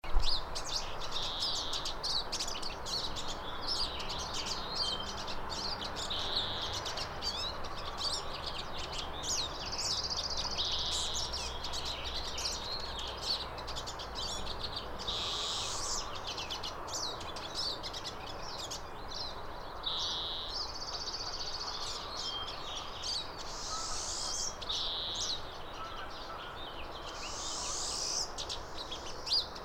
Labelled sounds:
Pine Siskin (Spinus pinus)
- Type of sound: song
- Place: Swan Lake, Victoria, Vancouver Island, BC, Canada
- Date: 2013-04-30 10:16